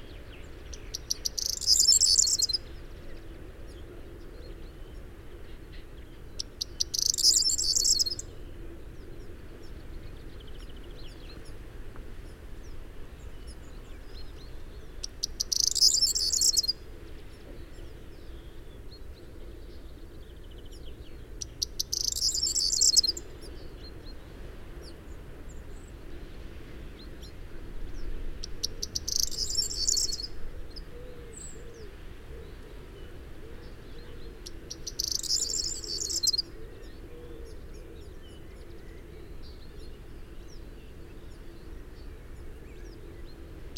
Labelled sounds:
Corn Bunting (Emberiza calandra)
- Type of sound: song